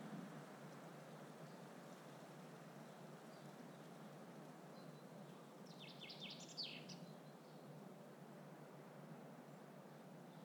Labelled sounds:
Common Chaffinch (Fringilla coelebs)
- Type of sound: call